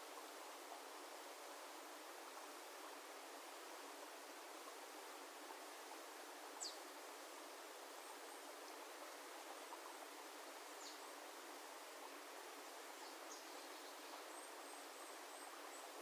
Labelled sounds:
Marsh Tit (Poecile palustris)
- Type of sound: call